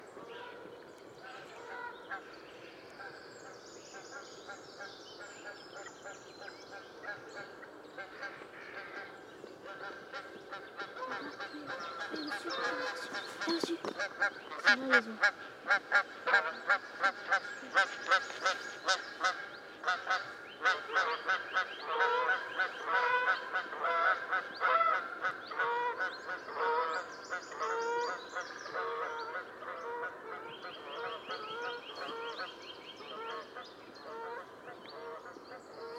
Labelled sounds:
Canada Goose (Branta canadensis)
- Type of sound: flight call
- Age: adult
- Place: Flines-lès-Mortagne, Nord, Hauts-de-France, France
- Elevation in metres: 30
- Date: 2021-04-13 09:50
- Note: Three birds in flight